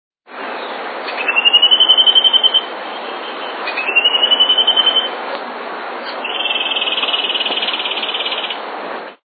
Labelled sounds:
Trilling Gnatwren (Ramphocaenus melanurus)
- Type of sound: song
- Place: Nueva Becal, Campeche, Mexico